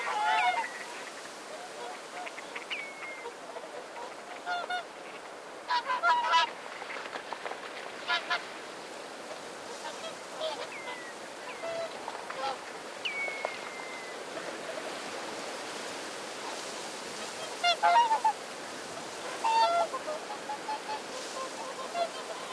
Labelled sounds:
Whooper Swan (Cygnus cygnus)
- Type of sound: call